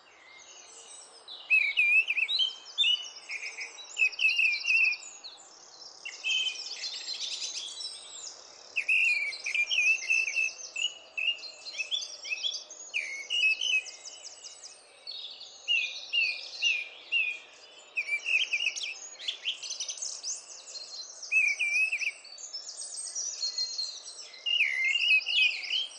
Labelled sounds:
Mistle Thrush (Turdus viscivorus)
- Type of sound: song